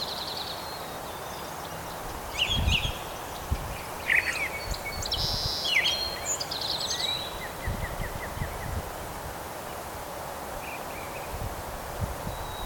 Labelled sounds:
Brown Thrasher (Toxostoma rufum)
- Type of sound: song